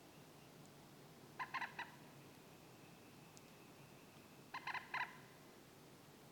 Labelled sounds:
Common Moorhen (Gallinula chloropus)
- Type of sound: nocturnal flight call
- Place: Jullouville, Manche, Normandie, France
- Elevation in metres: 110
- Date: 2024-04-12 05:00